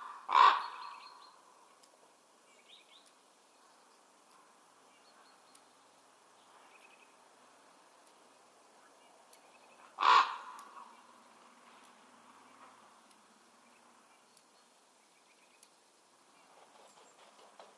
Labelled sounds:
Northern Raven (Corvus corax)
- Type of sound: call